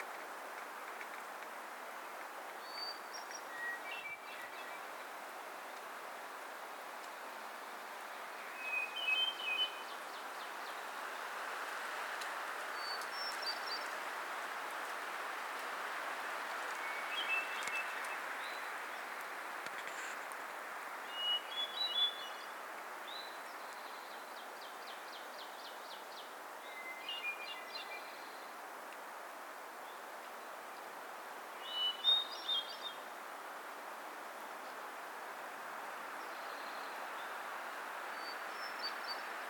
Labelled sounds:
Hermit Thrush (Catharus guttatus)
- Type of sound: song
- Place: Sharon, Norfolk County, Massachusetts, United States
- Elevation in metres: 90
- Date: 2016-05-15 14:56
- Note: Hermit Thrush singing from some distance in the woods